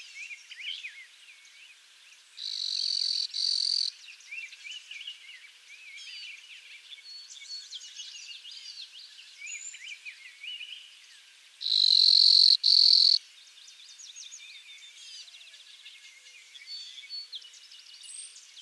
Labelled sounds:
Clay-colored Sparrow (Spizella pallida)
- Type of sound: song